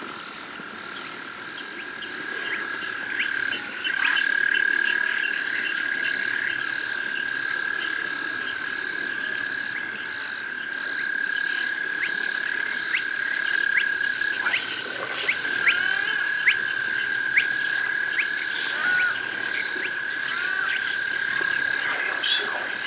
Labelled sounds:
Spotted Crake (Porzana porzana)
- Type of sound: song
- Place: Saint-Joachim, Loire-Atlantique, Pays de la Loire, France
- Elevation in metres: 0
- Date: 2019-06-09 01:00